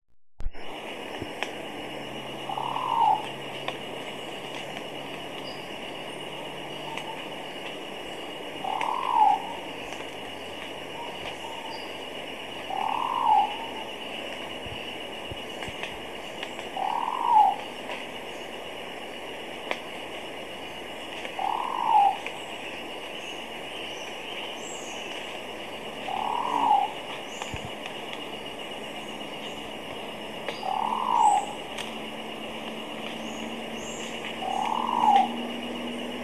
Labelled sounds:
Ruddy Pigeon (Patagioenas subvinacea)
- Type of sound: call
- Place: Fortuna Forest Reserve, Chiriquí, Panama
- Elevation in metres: 1400
- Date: 2011-03-16 08:00